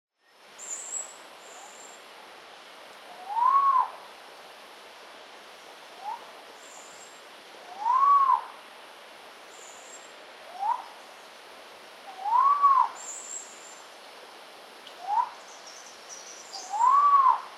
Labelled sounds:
Crested Cuckoo-Dove (Reinwardtoena crassirostris)
- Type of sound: song
- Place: Aiope headwaters, Kunua District, Autonomous Region of Bougainville, Papua New Guinea
- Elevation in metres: 1200
- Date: 2019-11-01 08:30